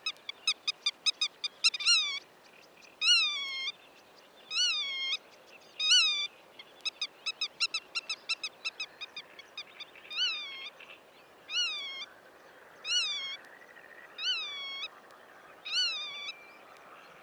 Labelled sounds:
Black-tailed Godwit (Limosa limosa)